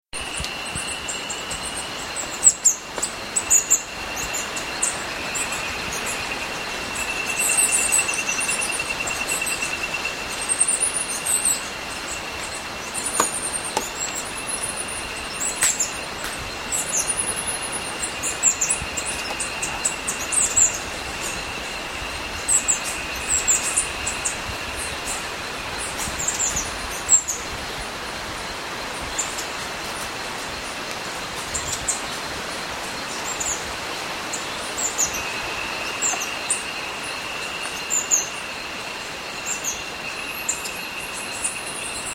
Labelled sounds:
Beautiful Treerunner (Margarornis bellulus)
- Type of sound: call
- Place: cloud forest above Pirre Camp, Cerro Pirre, Darien, Panama
- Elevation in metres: 1400
- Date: 2009-06-25 9:00
- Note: Immature bird begging, call notes stand out at about 2.5 sec